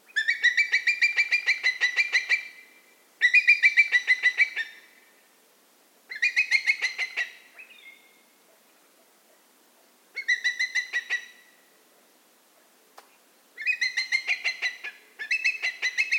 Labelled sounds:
Crowned Eagle (Stephanoaetus coronatus)
- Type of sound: call